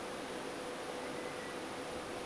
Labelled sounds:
Eurasian Curlew (Numenius arquata)
- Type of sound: flight call, nocturnal flight call
- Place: Wijk bij Duurstede, Utrecht, Netherlands
- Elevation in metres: 4
- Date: 2019-04-19 1:53
- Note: Nocturnal migration. Recorded from backyard. Olympus LS12. Resembles Common Redshank, but that species seems to invariably call at approx. 2.5 kHz, while these calls are at 1.9 kHz. Ideas welcome!